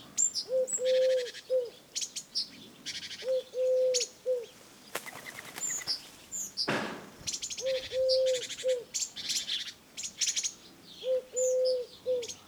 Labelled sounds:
Eurasian Collared Dove (Streptopelia decaocto)